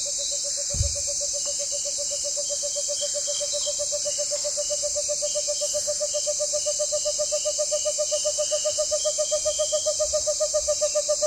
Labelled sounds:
Tawny-bellied Screech Owl (Megascops watsonii)